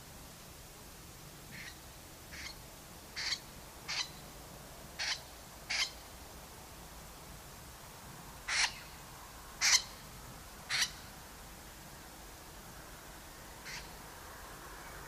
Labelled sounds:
Common Snipe (Gallinago gallinago)
- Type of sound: nocturnal flight call
- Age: adult
- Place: Pléhédel, Côtes-d'Armor, Bretagne, France
- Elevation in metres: 90
- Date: 2023-04-07 01:00